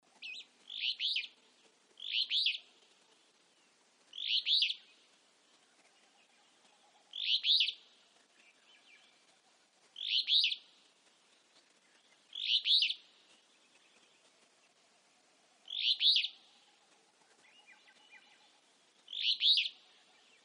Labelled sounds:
Alder Flycatcher (Empidonax alnorum)
- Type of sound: call, song
- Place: Muddy River, Denali National Preserve, Alaska, United States
- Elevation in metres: 189
- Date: 2015-06-11 03:03